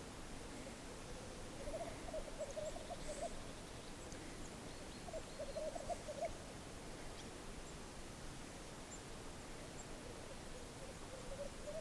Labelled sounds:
Black Grouse (Lyrurus tetrix)
- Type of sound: song